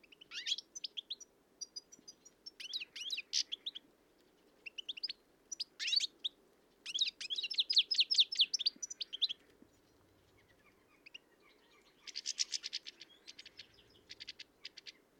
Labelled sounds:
European Goldfinch (Carduelis carduelis)